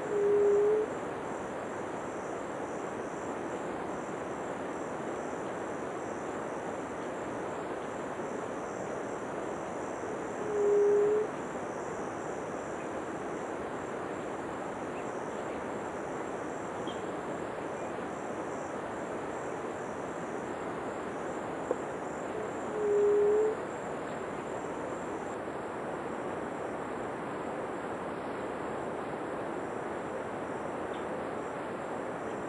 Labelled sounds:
White-tipped Dove (Leptotila verreauxi)
- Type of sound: song